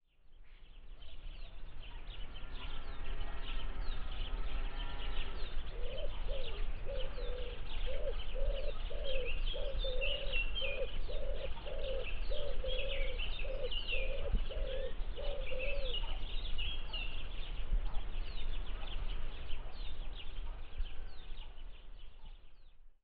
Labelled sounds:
Common Wood Pigeon (Columba palumbus)
- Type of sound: song
- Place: Pico da Vigia, Santa Barbara, Portugal
- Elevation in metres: 120
- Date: 2022-07-27 07:30